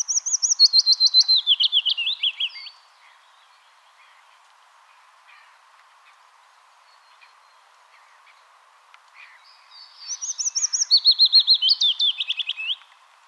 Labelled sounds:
Willow Warbler (Phylloscopus trochilus)
- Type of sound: song